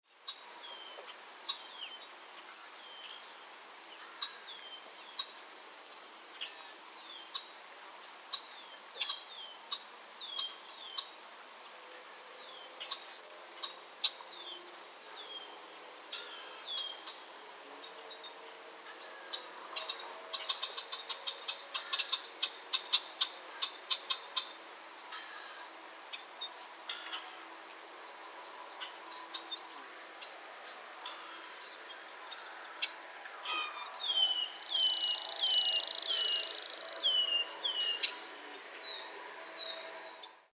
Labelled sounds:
Red-winged Blackbird (Agelaius phoeniceus)
- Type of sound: alarm call, call
- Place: Réserve nationale de faune du lac Saint-François, Le Haut-Saint-Laurent, Québec, Canada
- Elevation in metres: 50
- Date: 2016-06-18 16:58
- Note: Several individuals vocalizing. Habitat: freshwater marsh, freshwater lake, shrubland